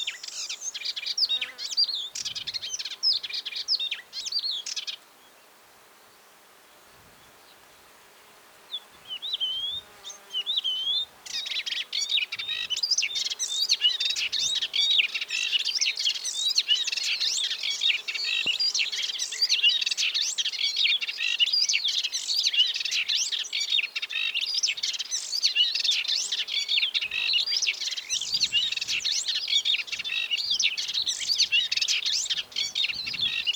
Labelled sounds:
Melodious Warbler (Hippolais polyglotta)
- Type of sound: song